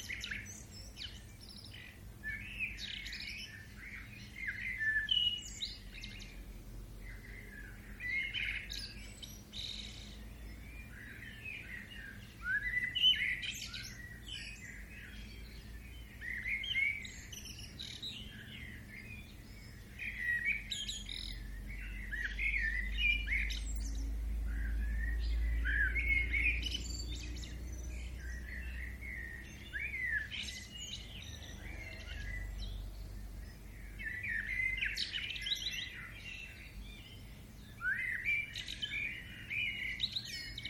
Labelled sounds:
Common Blackbird (Turdus merula)
- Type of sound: song